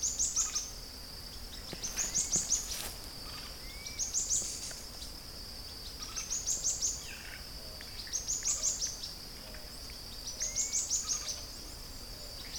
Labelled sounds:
Streaked Xenops (Xenops rutilans)
- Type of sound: song